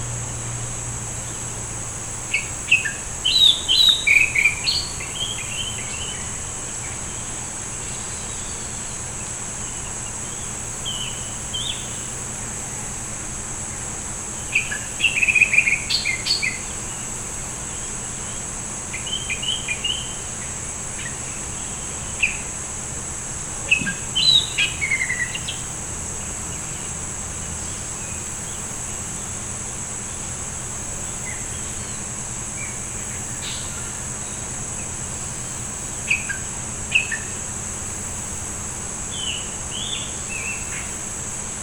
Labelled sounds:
Carolinian Reed Warbler (Acrocephalus syrinx)
- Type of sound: song
- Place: Japanese Gun, Weno, Moen, Chuuk, Micronesia
- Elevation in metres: 80
- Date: 2015-04-27 06:30
- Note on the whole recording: A typhoon had passed through Chuuk about four weeks prior felling many trees. The warblers as well as several other species were observed in active breeding habits such as copulation, nest building. Habitat was open vine-choked slopes of hills